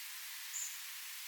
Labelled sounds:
Spotted Flycatcher (Muscicapa striata)
- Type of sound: nocturnal flight call
- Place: Bremerhaven, Bremen, Germany
- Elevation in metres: 10
- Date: 2020-08-29 02:00